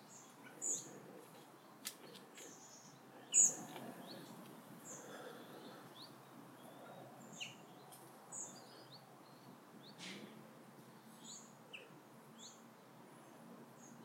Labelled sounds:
Spotted Flycatcher (Muscicapa striata)
- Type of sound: call